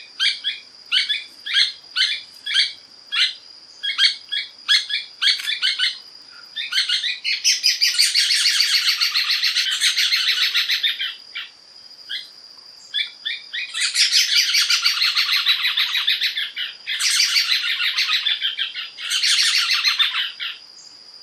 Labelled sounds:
Rusty-backed Spinetail (Cranioleuca vulpina)